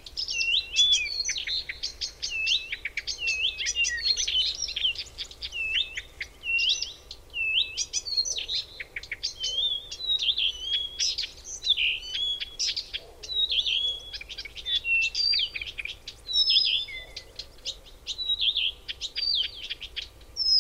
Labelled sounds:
Blyth's Reed Warbler (Acrocephalus dumetorum)